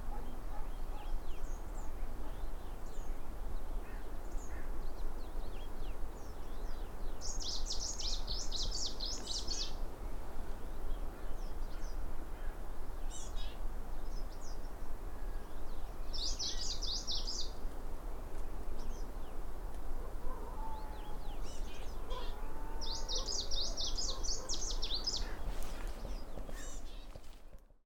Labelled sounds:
Greenish Warbler (Phylloscopus trochiloides)
- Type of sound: song